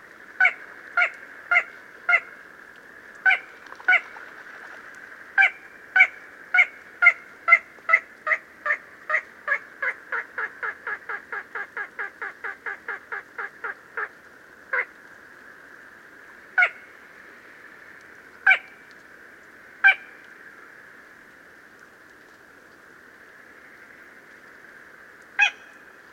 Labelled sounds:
Little Crake (Zapornia parva)
- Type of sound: song